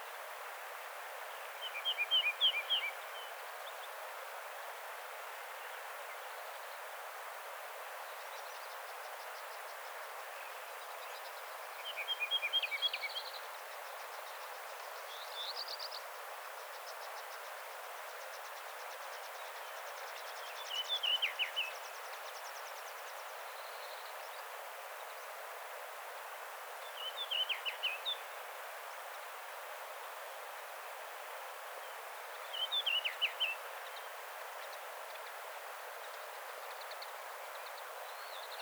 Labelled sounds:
Common Rock Thrush (Monticola saxatilis)
- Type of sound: song
- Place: Rüschegg, Schwarzenburg, Bern, Switzerland
- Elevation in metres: 1800
- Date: 2023-06-02 06:30